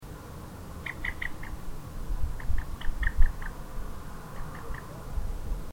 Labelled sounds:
Common Moorhen (Gallinula chloropus)
- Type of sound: flight call, nocturnal flight call
- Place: Mecklenburg-Vorpommern (near Greifswald), Mecklenburg-Vorpommern, Germany
- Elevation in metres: 0
- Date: 2017-04-01 01:00